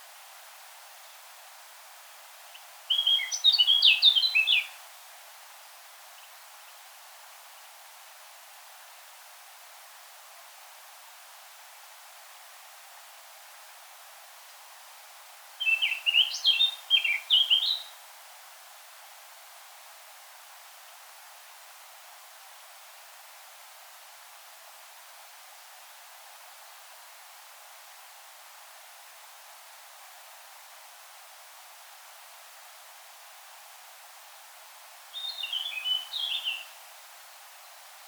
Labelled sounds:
Eurasian Blackcap (Sylvia atricapilla)